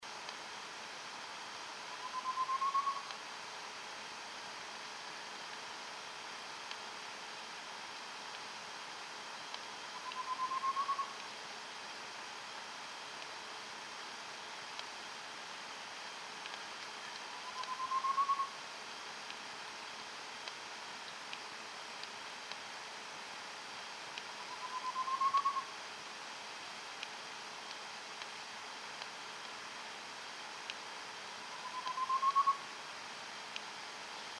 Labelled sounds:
Grey-naped Antpitta (Grallaria griseonucha)
- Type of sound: song
- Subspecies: griseonucha
- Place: PN Sierra Nevada (La Mucuy), Merida, Venezuela
- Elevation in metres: 2555
- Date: 2000-02-20 10:10